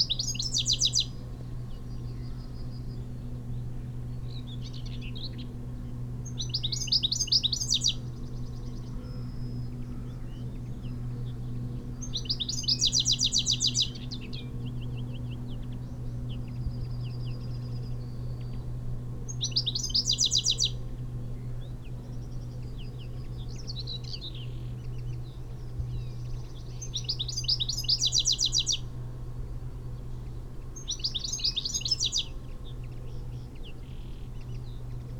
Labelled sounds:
European Goldfinch (Carduelis carduelis)